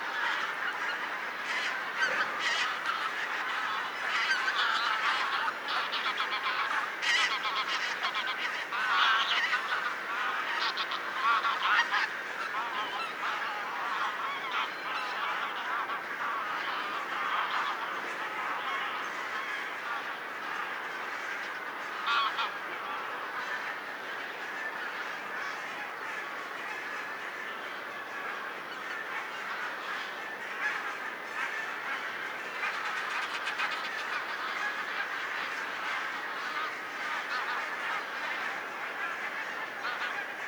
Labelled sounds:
Greater White-fronted Goose (Anser albifrons)
- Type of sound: call